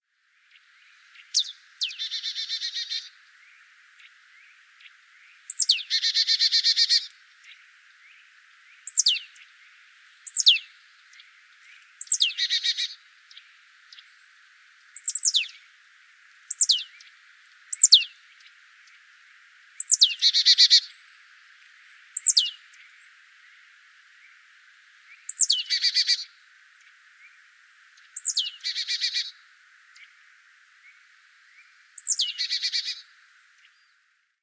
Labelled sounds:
Marsh Tit (Poecile palustris)
- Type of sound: call
- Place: Riesewohld, Dithmarschen, Schleswig-Holstein, Germany
- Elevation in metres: 55
- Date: 2012-02-14